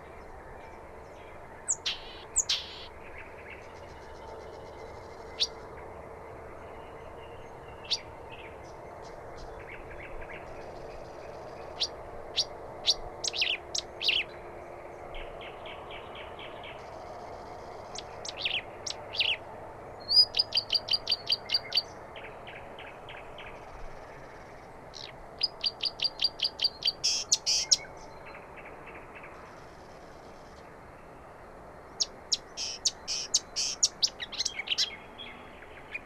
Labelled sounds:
Marsh Warbler (Acrocephalus palustris)
- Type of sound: song